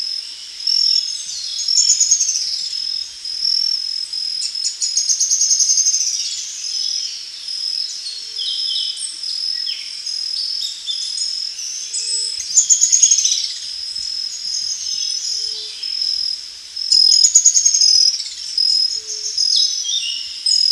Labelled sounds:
Streak-capped Spinetail (Cranioleuca hellmayri)
- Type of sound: song